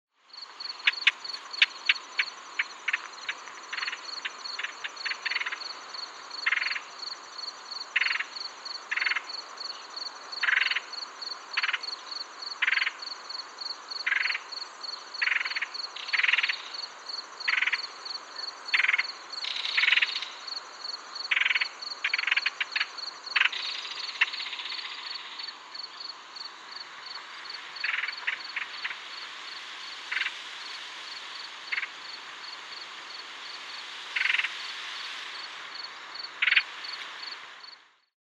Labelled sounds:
Red-headed Woodpecker (Melanerpes erythrocephalus)
- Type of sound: call
- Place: Chincoteague National Wildlife Refuge, Accomack County, Virginia, United States
- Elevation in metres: 0
- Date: 2017-10-23 11:00
- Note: Single notes during short flight, rattle calls when perched on dead tree trunk